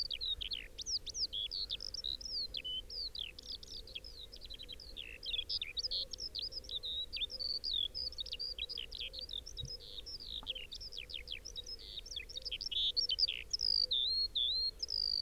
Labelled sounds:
Eurasian Skylark (Alauda arvensis)
- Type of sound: song